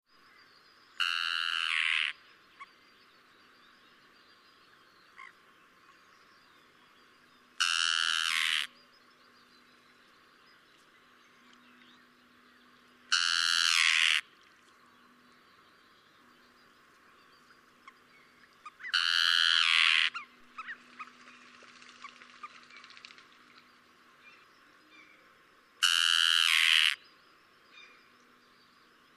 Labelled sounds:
Common Tern (Sterna hirundo)
- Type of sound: call
- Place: Enebågsudden, Brevik, Västergötland, Sweden
- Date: 2008-05-11